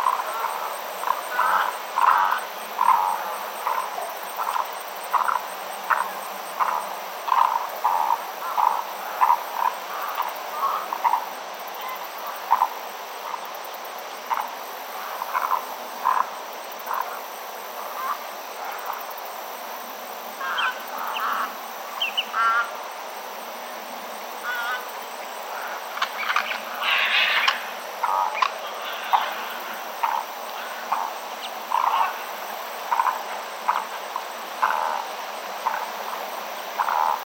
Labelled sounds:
Great Egret (Ardea alba)
- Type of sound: call